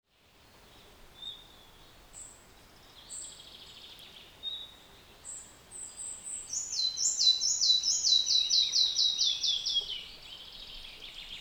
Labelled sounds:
Red-breasted Flycatcher (Ficedula parva)
- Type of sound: song
- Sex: male
- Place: Gmina Iłowo-Osada (near Iłowo-Osada), działdowski, warmińsko-mazurskie, Poland
- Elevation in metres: 170
- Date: 2017-06-17 05:30
- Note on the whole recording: Immature male